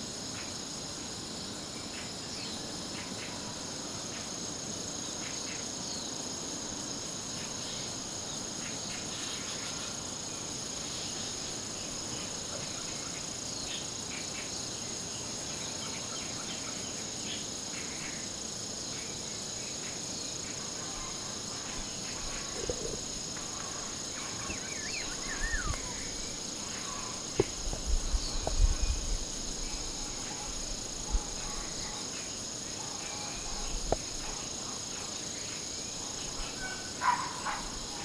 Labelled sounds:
Maroon Oriole (Oriolus traillii)
- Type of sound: mimicry/imitation, song
- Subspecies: ardens
- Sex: male
- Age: adult
- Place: Taiwan, Tainan City
- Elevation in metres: 60
- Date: 2020-10-02 09:12